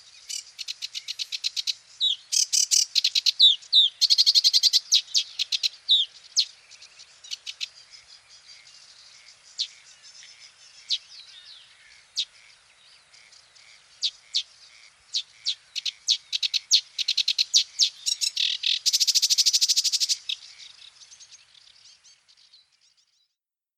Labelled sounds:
Sedge Warbler (Acrocephalus schoenobaenus)
- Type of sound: song